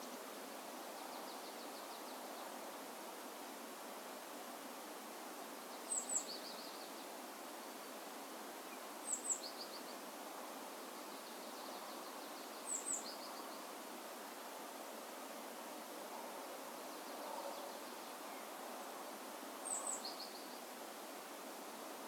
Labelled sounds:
Marsh Tit (Poecile palustris)